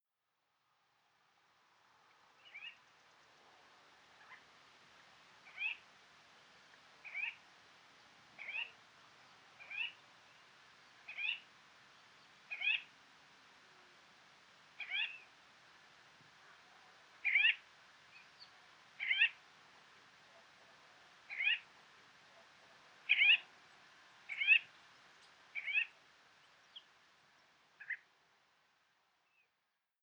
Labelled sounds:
Gull-billed Tern (Gelochelidon nilotica)
- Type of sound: flight call
- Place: Área Metropolitana de Sevilla (near Isla Mayor), Sevilla, Andalucía, Spain
- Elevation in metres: 0
- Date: 2018-08-04 06:06